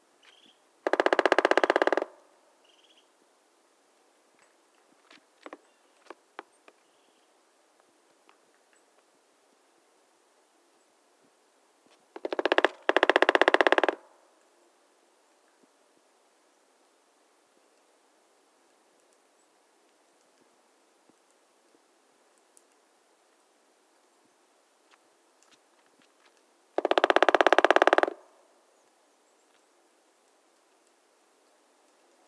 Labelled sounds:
Eurasian Three-toed Woodpecker (Picoides tridactylus)
- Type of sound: drumming
- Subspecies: alpinus
- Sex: female
- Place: Flühli, Entlebuch, Obwalden, Switzerland
- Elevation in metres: 1400
- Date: 2021-10-17 11:00